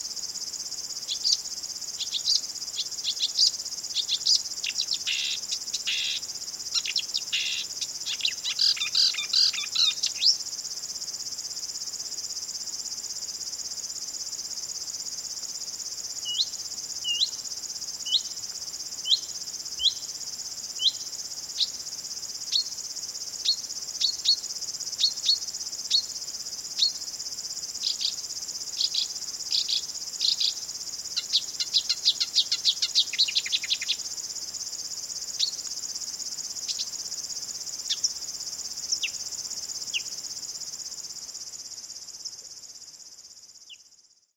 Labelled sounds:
Marsh Warbler (Acrocephalus palustris)
- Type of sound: song